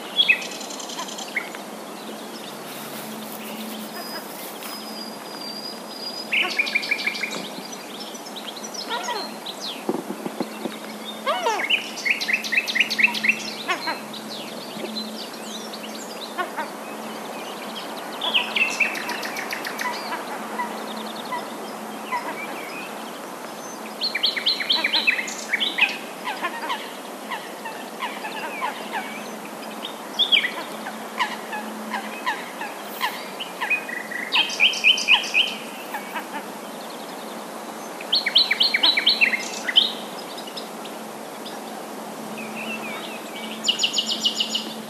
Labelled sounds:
Yellow-legged Gull (Larus michahellis)
- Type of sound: flight call